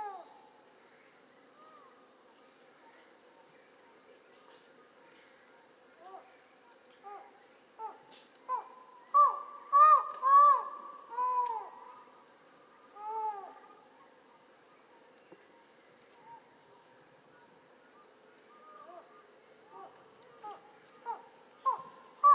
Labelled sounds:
Collared Forest Falcon (Micrastur semitorquatus)
- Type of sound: call